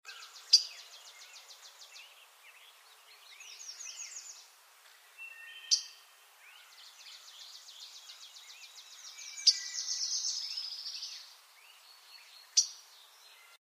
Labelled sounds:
Blue Grosbeak (Passerina caerulea)
- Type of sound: alarm call
- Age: adult
- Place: Bevan WMA, NJ, United States
- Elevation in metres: 10
- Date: 2009-05-12